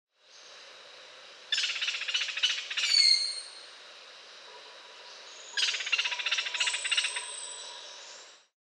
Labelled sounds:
Bay Woodpecker (Blythipicus pyrrhotis)
- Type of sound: rattle
- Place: Golfcourse area. Fraser's Hill (Bukit Fraser), Pahang, Malaysia
- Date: 2014-05-29 10:00